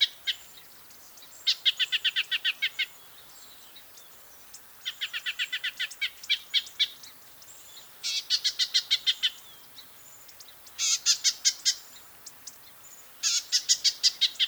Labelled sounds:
Bell's Vireo (Vireo bellii)
- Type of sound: call, song
- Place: Bird and Butterfly Garden, Tijuana River Valley Regional Park, San Diego Co, California, United States
- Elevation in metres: 10
- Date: 2021-09-05 07:48